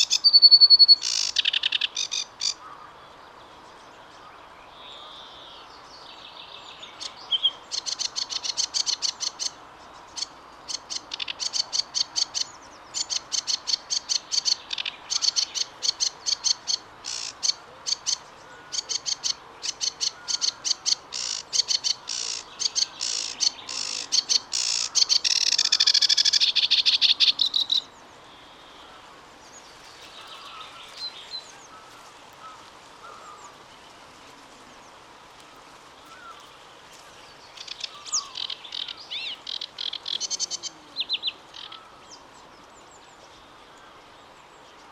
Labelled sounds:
Sedge Warbler (Acrocephalus schoenobaenus)